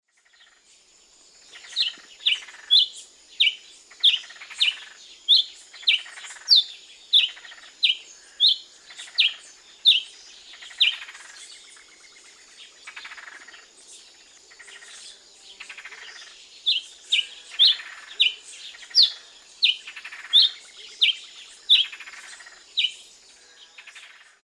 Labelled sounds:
White-lined Tanager (Tachyphonus rufus)
- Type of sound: dawn song
- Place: Esmeraldas: San Miguel, Río Cayapas, Ecuador
- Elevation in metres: 70
- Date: 2001-03-17